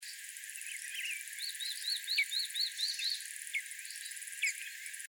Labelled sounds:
Tropical Gnatcatcher (Polioptila plumbea)
- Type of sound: song
- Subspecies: anteocularis
- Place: Piscicola NY, Colombia
- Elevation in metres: 900
- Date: 2021-02-12 14:00